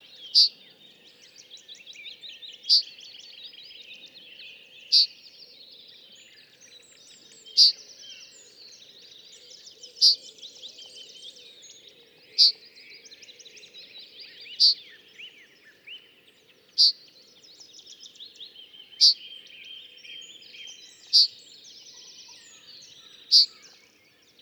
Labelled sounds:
Yellowhammer (Emberiza citrinella)
- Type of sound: call
- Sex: male
- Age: adult
- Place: Broxa Forest, North Yorkshire, England, United Kingdom
- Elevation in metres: 160
- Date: 2022-05-03 06:30
- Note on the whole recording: male perched, unmodified recording